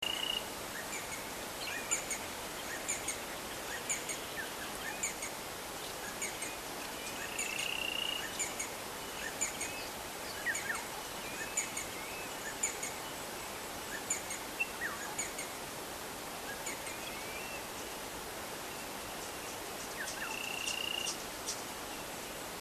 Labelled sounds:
Brubru (Nilaus afer)
- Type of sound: song
- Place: Muska Lodge, Turmi, S. Omo, Ethiopia
- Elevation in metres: 921
- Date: 2010-02-12